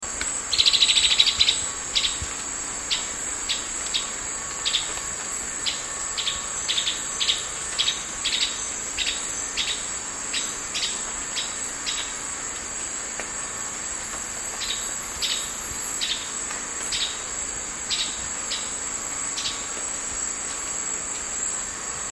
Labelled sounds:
Ferruginous-backed Antbird (Myrmoderus ferrugineus)
- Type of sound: call
- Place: Canopy Walkway, Iwokrama Reserve, Guyana
- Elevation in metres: 100
- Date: 2008-07-31 18:00